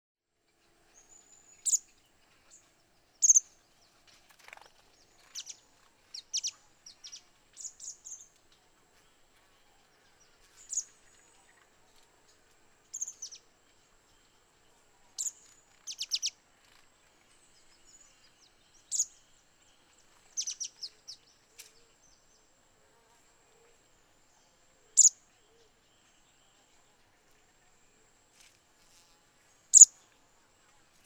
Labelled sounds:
Togian White-eye (Zosterops somadikartai)
- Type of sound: call
- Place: Sandy Bay - Malenge Village trail, Malenge, Togian Islands, Indonesia
- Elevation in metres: 30
- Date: 2019-12-24 12:00
- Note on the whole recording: Various calls from the same pair as in XC524650